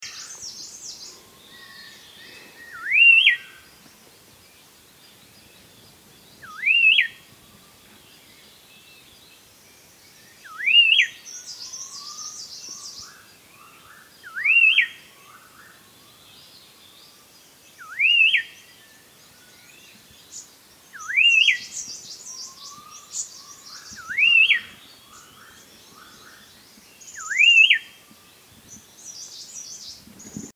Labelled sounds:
Black-faced Laughingthrush (Trochalopteron affine)
- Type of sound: call
- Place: Eaglenest Pass, Eaglenest WLS, Arunachal Pradesh, India
- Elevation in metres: 2800
- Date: 2019-04-23 06:00